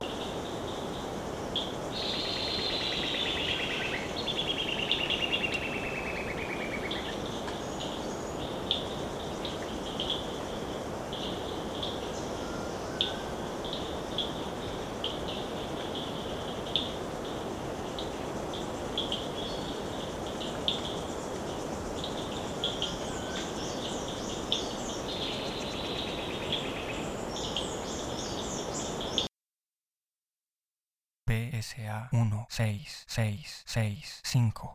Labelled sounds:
Olive-backed Woodcreeper (Xiphorhynchus triangularis)
- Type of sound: song
- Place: Huila, San Agustín, Reserva Los Yalcones, Cerca a la casa de la Reserva, Colombia
- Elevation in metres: 2500
- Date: 2004-08-18